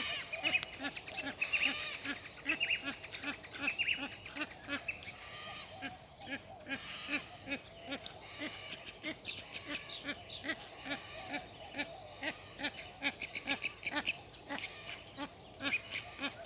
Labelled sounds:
Raja Shelduck (Radjah radjah)